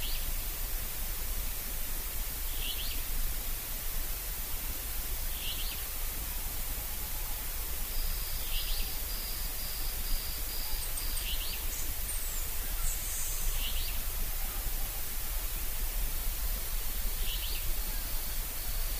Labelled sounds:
Alder Flycatcher (Empidonax alnorum)
- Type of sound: song